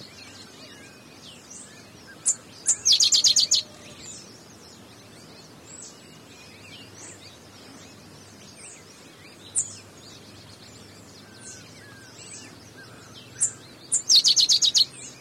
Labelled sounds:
Pale-headed Brushfinch (Atlapetes pallidiceps)
- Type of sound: subsong